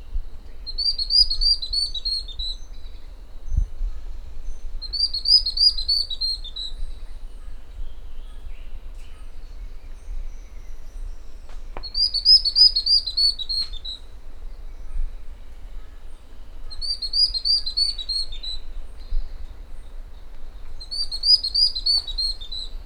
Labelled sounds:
White-bibbed Antbird (Myrmoderus loricatus)
- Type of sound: song